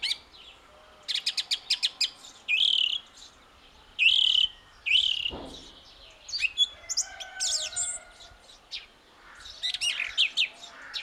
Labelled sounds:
Song Thrush (Turdus philomelos)
- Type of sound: song